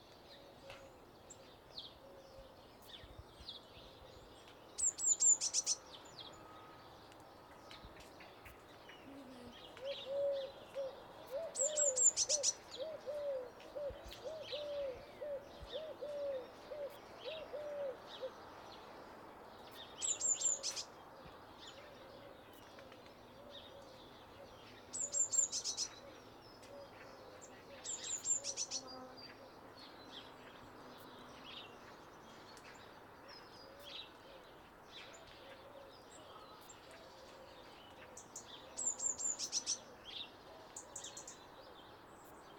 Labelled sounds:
Eurasian Blue Tit (Cyanistes caeruleus)
- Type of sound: call
- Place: Great Britain (near Saint Mellons), Cardiff, Wales, United Kingdom
- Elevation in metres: 10
- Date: 2021-01-15 08:35